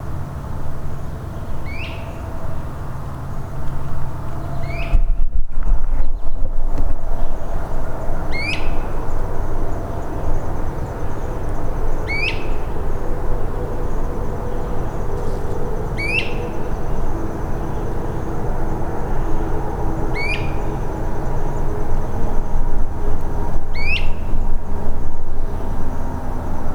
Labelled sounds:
Great Crested Flycatcher (Myiarchus crinitus)
- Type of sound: call
- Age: adult
- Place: Winter boat launch Masonville Township (near Masonville), Delta County, Michigan, United States
- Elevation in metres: 180
- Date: 2022-08-05 08:00
- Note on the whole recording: Unmodified recording. Bird was giving the "Weep" call repeatedly from trees near the water's edge. It appeared to be alone. Plumage appeared normal for an adult bird, but I was not able to view the tertials. Temperature in the low 60s, calm wind